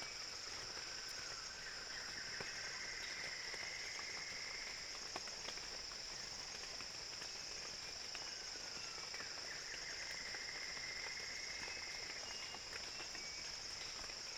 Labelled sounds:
Wilson's Bird-of-paradise (Diphyllodes respublica)
- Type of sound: song